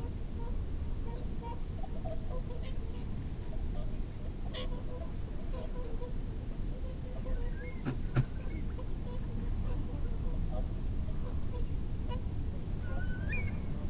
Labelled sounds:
Whooper Swan (Cygnus cygnus)